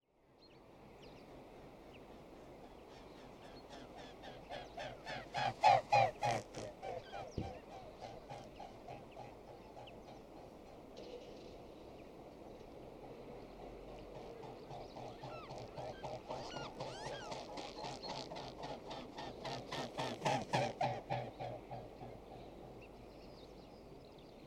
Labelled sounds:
Mute Swan (Cygnus olor)
- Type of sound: flight call
- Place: Ottenby, Öland, Sweden
- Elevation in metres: 0
- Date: 2023-04-10 08:30